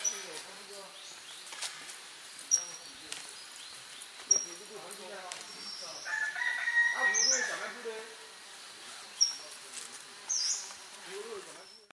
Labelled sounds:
Pale-legged Leaf Warbler (Phylloscopus tenellipes)
- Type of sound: call
- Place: Jianfengling, Hainan, China
- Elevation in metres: 1000
- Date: 2018-12-13 08:00